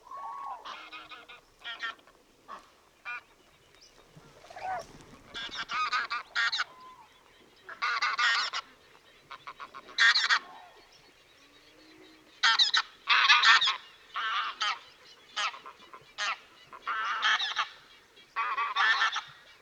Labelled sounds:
Greylag Goose (Anser anser)
- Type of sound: flight call
- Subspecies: rubrirostris
- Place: Durgun, Khovd, Mongolia
- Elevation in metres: 1200
- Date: 2022-09-03 09:00